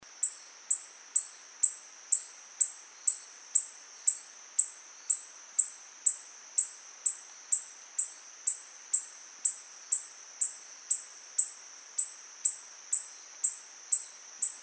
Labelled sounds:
Tawny-bellied Hermit (Phaethornis syrmatophorus)
- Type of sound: lekking
- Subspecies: syrmatophorus
- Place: Tandayapa Bird Lodge, Tandayapa Valley, Pichincha, Ecuador
- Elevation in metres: 1800
- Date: 2000-11-25 12:00